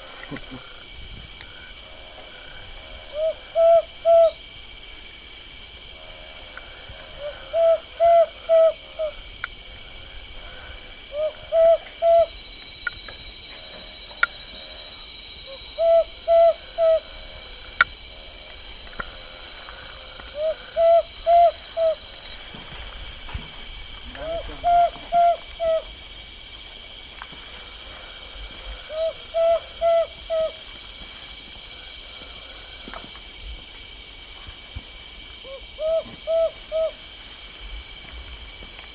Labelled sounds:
Bare-shanked Screech Owl (Megascops clarkii)
- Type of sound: call